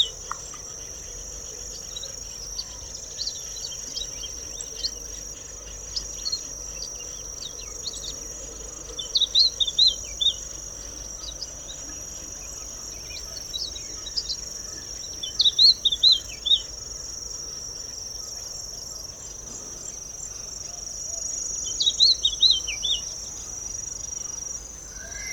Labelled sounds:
Northern Crombec (Sylvietta brachyura)